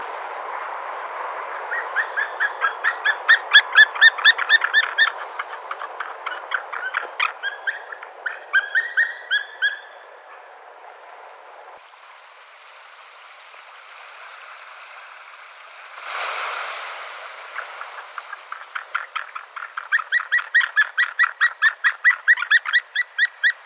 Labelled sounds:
White-tailed Eagle (Haliaeetus albicilla)
- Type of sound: alarm call, call
- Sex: female, male
- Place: Kvaløya, Tromsø, Troms, Norway
- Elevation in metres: 50
- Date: 2017-03-12 13:30
- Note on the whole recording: Zoom H5 Telinga Pro-X, PluginPower-version parabolic mic